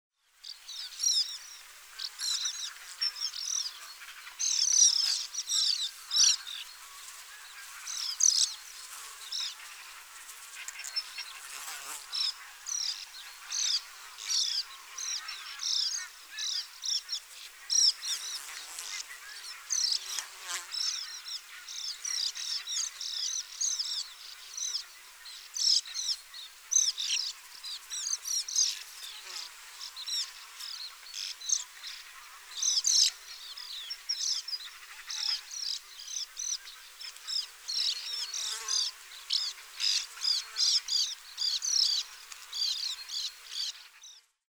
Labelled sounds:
Sand Martin (Riparia riparia)
- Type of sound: alarm call
- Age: adult
- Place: Partnership J.P. Baelde and B.C.M. Baelde-Hessels (near Werkendam), Werkendam, Noord-Brabant, Netherlands
- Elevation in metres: 0
- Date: 2020-08-15 12:00
- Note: near nest area. with parabool mic at an appropriate distance